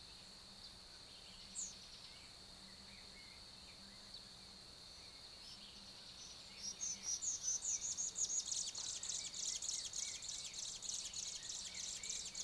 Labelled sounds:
Black-capped Tanager (Stilpnia heinei)
- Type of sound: song
- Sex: male
- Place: Parque Regional Barbas-Bremen, Filandia, Quindio. Sector Bremen-Buenos Aires, Colombia
- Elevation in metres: 1900
- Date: 2009-04-06 05:45
- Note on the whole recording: Habitat: Secondary forest border near to La Popa Weather: Sunny and clear Code: OHM056B1148 Tangara heinei Equipment: Marantz PMD 222 with Sennheiser ME 66, TDK 60 SA-II